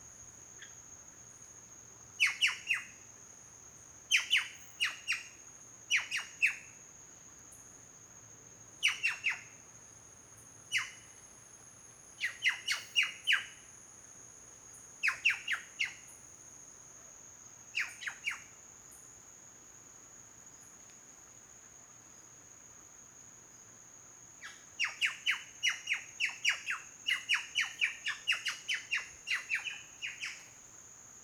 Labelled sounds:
Black-chested Jay (Cyanocorax affinis)
- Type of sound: song
- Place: Portobelo, Provincia de Colón, Panama
- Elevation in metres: 110
- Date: 2017-09-23 09:00
- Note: ID help please. Is this the Jay?